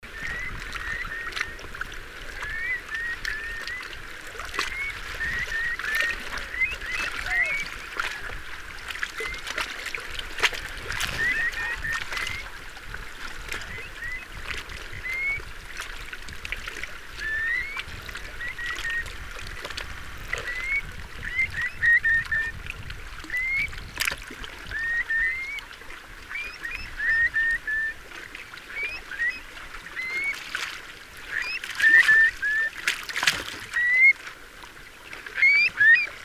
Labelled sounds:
Eurasian Curlew (Numenius arquata)
- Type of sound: flight call
- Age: adult, juvenile
- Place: Nowy Dwór Gdański County, Pomeranian Voivodeship, Poland
- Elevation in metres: 0
- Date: 2013-09-07 16:10
- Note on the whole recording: Probably 2 adult birds and at list 1 Young ( 0:26.265 ; 0:28.736 ; 0:31.242 ; 0:35.320 ; 0:44.113 ; 0:50.940 ; 0:54.092 ; ) on migration along the shore, over the see to the West - can be family